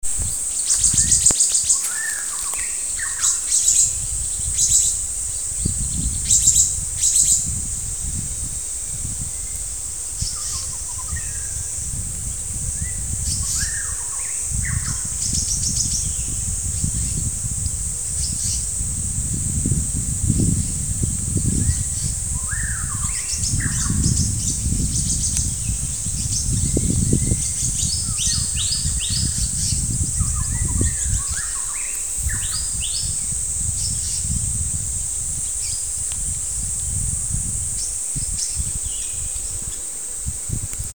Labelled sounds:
Black-naped Monarch (Hypothymis azurea)
- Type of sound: call, song
- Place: Mollem, Bhagwan mahavir WLS Goa, India
- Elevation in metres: 100
- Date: 2016-02-13 09:00